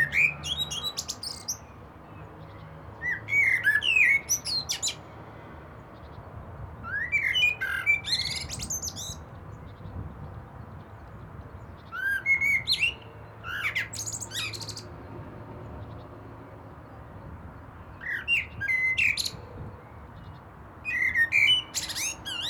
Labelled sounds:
Common Blackbird (Turdus merula)
- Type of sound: song